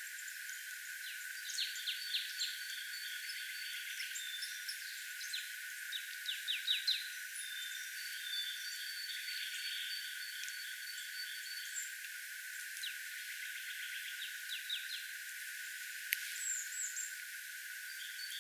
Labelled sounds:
Marsh Tit (Poecile palustris)
- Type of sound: song